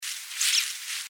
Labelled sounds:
Blyth's Pipit (Anthus godlewskii)
- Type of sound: flight call
- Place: Marzęcino, nowodworski, Pomorskie, Poland
- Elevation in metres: 0
- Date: 2020-10-16 12:00
- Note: 2nd record for Poland. Bird was found by Piotr Zieliński